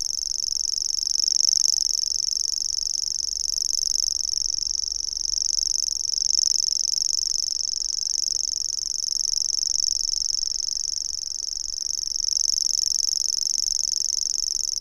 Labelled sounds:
Common Grasshopper Warbler (Locustella naevia)
- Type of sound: song